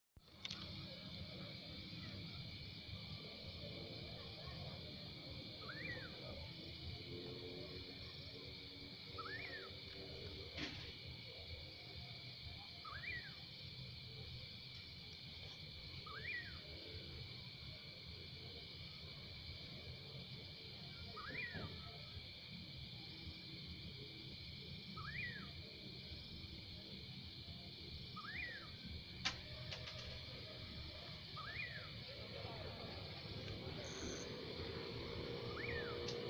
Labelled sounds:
Pauraque (Nyctidromus albicollis)
- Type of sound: song
- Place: Armenia, Quindio, Colombia
- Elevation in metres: 1500
- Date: 2018-08-23 07:00